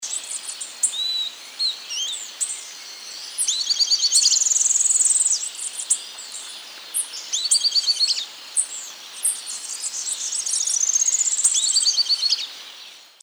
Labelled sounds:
Southern Beardless Tyrannulet (Camptostoma obsoletum)
- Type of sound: call, song
- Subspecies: obsoletum
- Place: Ubatuba, SP. Praia Vermelha do Sul, Brazil
- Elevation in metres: 5
- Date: 1994-10-08 08:00
- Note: At the top of a tall tree near houses. These are calls A and B in our DVD-ROM 'Birds of Brazil'